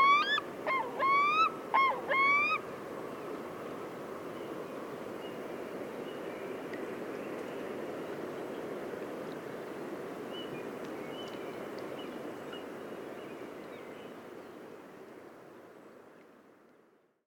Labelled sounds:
Black-throated Loon (Gavia arctica)